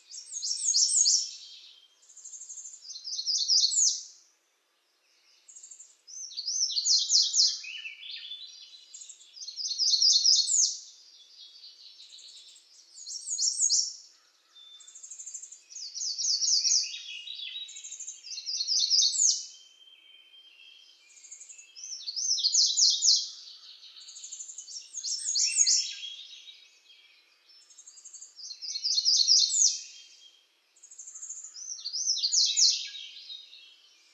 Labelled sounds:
American Redstart (Setophaga ruticilla)
- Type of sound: song